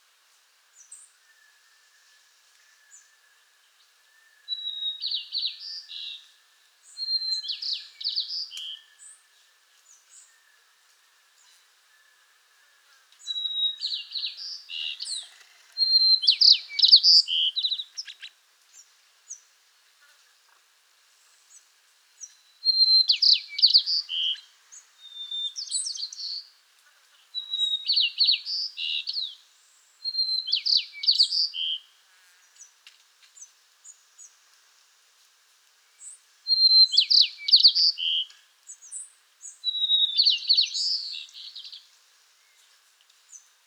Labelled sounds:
White-crowned Sparrow (Zonotrichia leucophrys)
- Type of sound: song